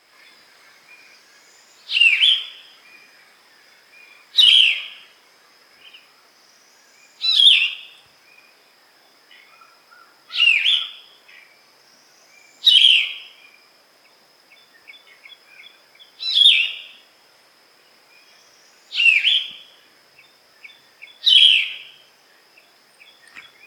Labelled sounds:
Yellow-throated Vireo (Vireo flavifrons)
- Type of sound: song
- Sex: male
- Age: adult
- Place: Steinhatchee, Dixie County, Florida, United States
- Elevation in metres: 20
- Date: 2020-05-15 07:30
- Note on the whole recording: Bird was recorded and photographed as it sang in a floodplain swamp. Mostly singing in the canopy, at one point it came to midstory which permitted reasonable photo opportunity. Noise reduction was applied in Audacity